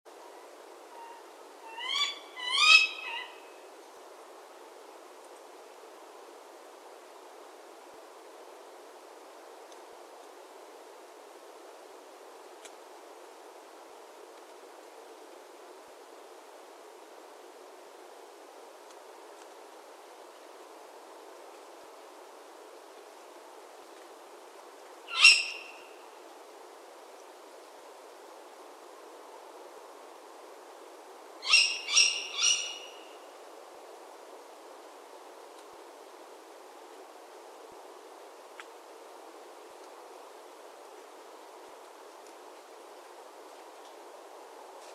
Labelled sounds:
Tawny Owl (Strix aluco)
- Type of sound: call
- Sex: female
- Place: Augsburg-Siebenbrunn - KrKoWi, Germany
- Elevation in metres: 490
- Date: 2012-10-11
- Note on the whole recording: in mixed forest -- sound was trapped habi: 'KrKoWi 1'